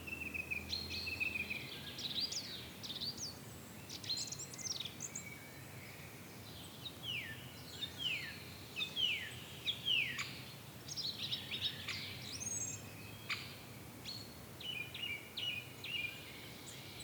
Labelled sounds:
Song Thrush (Turdus philomelos)
- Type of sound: song